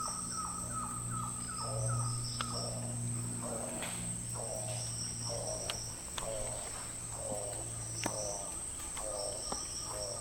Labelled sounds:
Black-girdled Barbet (Capito dayi)
- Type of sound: call